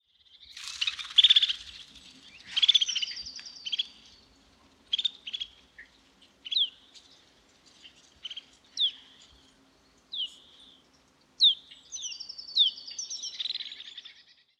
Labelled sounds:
Snow Bunting (Plectrophenax nivalis)
- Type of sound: call
- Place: Bådahällan, Umeå Municipality, Västerbotten County, Sweden
- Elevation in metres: 0
- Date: 2023-04-01 14:00